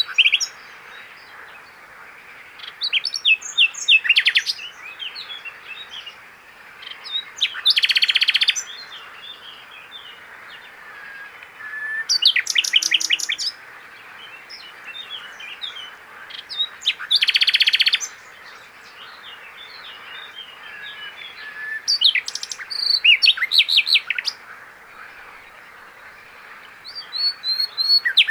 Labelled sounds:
Common Nightingale (Luscinia megarhynchos)
- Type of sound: song